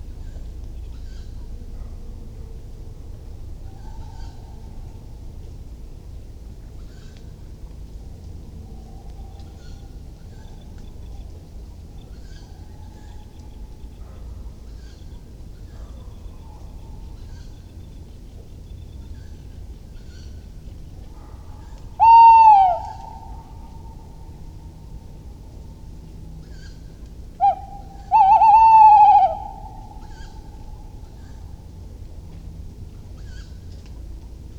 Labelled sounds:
Tawny Owl (Strix aluco)